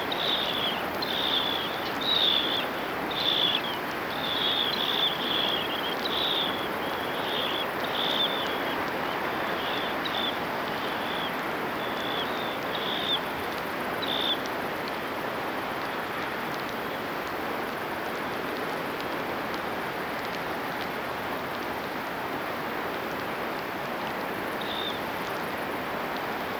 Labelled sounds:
Dunlin (Calidris alpina)